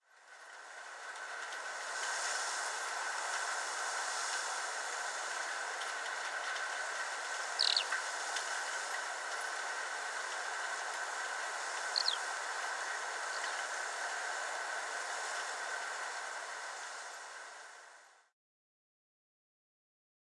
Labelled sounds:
Eurasian Skylark (Alauda arvensis)
- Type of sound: nocturnal flight call
- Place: Landsort, Nynäshamn Municipality, Stockholms län, Sweden
- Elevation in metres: 10
- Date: 2021-10-04 05:30